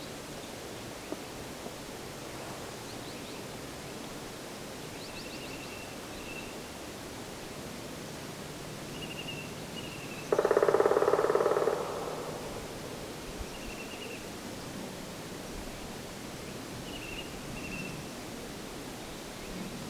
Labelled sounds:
Black Woodpecker (Dryocopus martius)